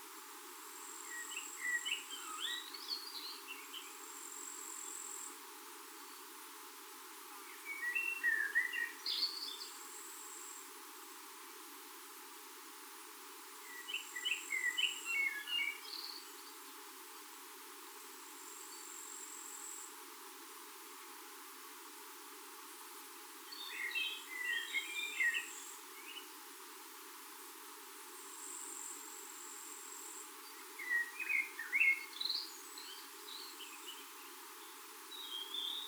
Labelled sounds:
Common Blackbird (Turdus merula)
- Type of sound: song